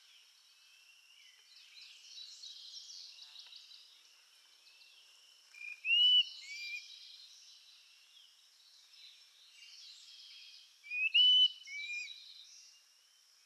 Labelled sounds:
Greater Pewee (Contopus pertinax)